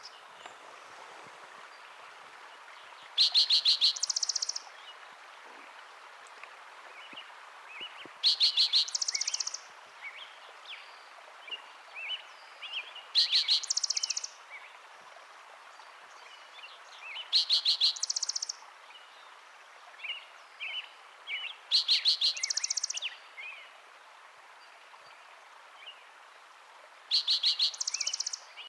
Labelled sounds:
Spotted Towhee (Pipilo maculatus)
- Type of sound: song